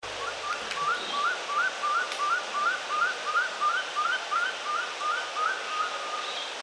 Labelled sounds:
Crowned Eagle (Stephanoaetus coronatus)
- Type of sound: call
- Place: Franklin Park, South Africa
- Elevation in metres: 900
- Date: 2018-06-25 09:00